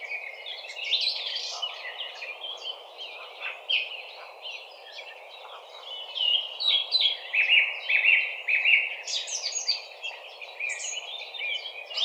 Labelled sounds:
Song Thrush (Turdus philomelos)
- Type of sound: song